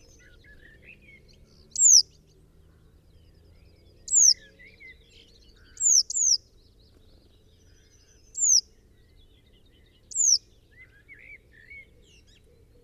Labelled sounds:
Western Yellow Wagtail (Motacilla flava)